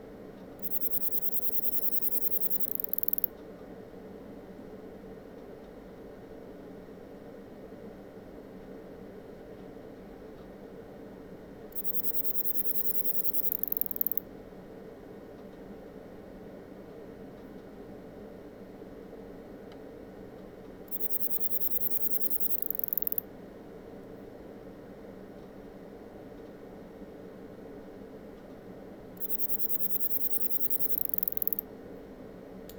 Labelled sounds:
Platycleis affinis
- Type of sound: calling song